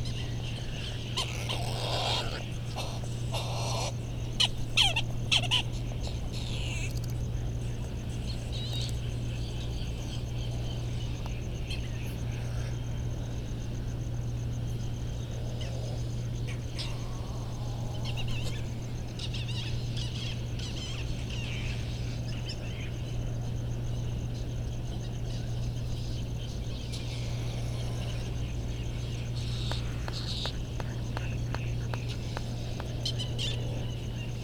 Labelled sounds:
Bonin Petrel (Pterodroma hypoleuca)